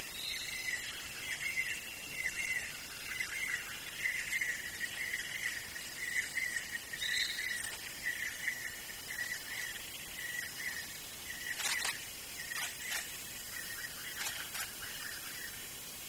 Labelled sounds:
Banded Kingfisher (Lacedo pulchella)
- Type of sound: song
- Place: Panti Bird Sanctuary, Johor, Malaysia
- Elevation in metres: 30
- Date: 2015-04-20 09:00